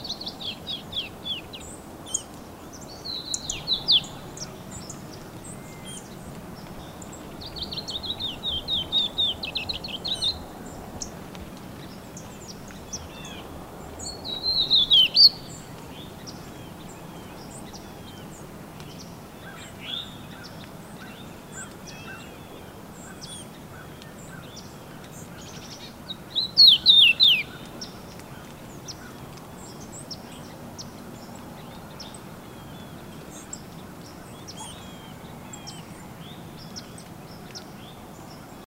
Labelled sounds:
Red Fox Sparrow (Passerella iliaca)